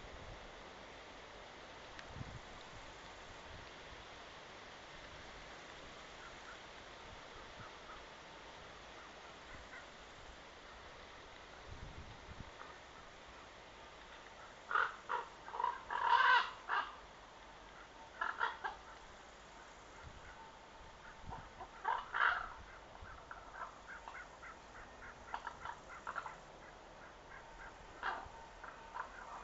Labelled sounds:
Northern Raven (Corvus corax)
- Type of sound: song